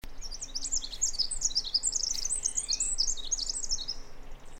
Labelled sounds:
Pacific Wren (Troglodytes pacificus)
- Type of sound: song
- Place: Swan Lake, Victoria, Vancouver Island, BC, Canada
- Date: 2013-02-17 08:53